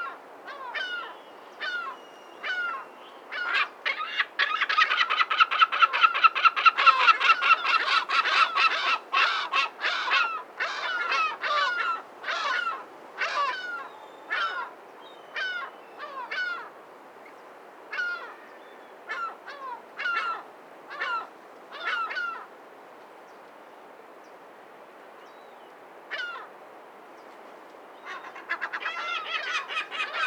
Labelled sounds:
Kelp Gull (Larus dominicanus)
- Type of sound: call